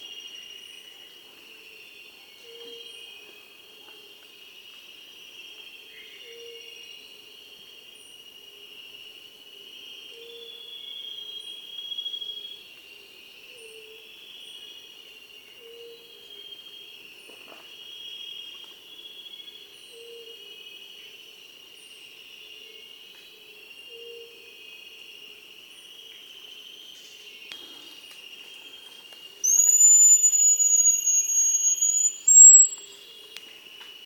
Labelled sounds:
Golden-breasted Fruiteater (Pipreola aureopectus)
- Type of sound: song